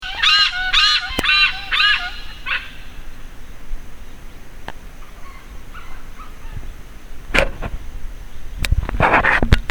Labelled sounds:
Malabar Pied Hornbill (Anthracoceros coronatus)
- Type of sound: call
- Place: Pofali, Maharashtra, India
- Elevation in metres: 130
- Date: 2013-02-18 17:30